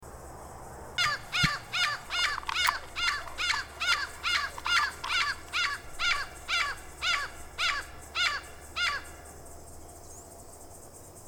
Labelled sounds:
Vinaceous-breasted Amazon (Amazona vinacea)
- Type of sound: call
- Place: Monte Alegre, Telêmaco Borba, Paraná, Brazil
- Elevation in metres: 850
- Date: 2013-02-27 17:00
- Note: FNJV 29954 - Casa da Floresta